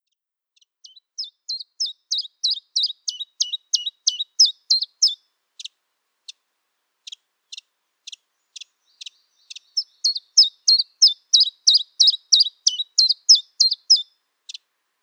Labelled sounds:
Common Chiffchaff (Phylloscopus collybita)
- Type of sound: song
- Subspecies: abietinus
- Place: Tooma (near Selli), Jõgeva Parish, Jõgeva maakond, Estonia
- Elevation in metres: 90
- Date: 2021-05-25 15:30